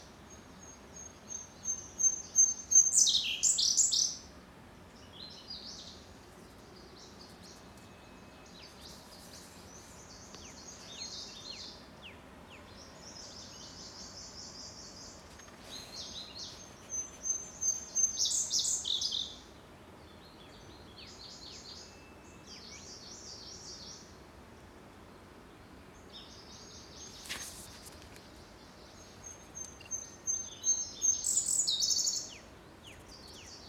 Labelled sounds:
Indian Blue Robin (Larvivora brunnea)
- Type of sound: song
- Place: Lama Monastery, nr Wolong, Sichuan, China
- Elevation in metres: 2200
- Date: 2022-06-17 7:46